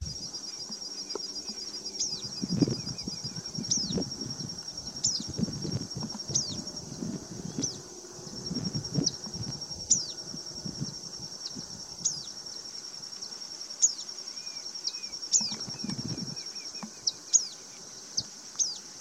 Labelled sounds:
Pale-breasted Spinetail (Synallaxis albescens)
- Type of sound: call
- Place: Rincón de los Ciervos, Departamento de Artigas, Uruguay
- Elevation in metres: 0
- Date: 2021-06-03 03:00